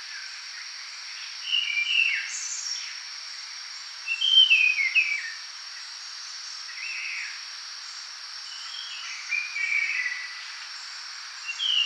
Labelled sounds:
Mangrove Blue Flycatcher (Cyornis rufigastra)